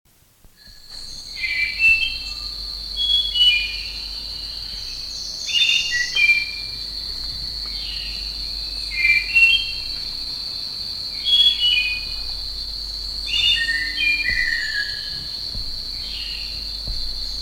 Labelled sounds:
Speckled Nightingale-Thrush (Catharus maculatus)
- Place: PNN Tamá, san Isidro Finca don Pablo Contreras, Colombia
- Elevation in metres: 1200
- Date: 1999-09-29